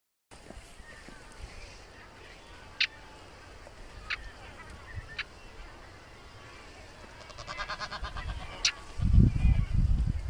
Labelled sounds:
Cobb's Wren (Troglodytes cobbi)
- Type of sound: call
- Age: adult
- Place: Grand Jason Island, United Kingdom
- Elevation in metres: 40
- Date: 2024-03-19 08:00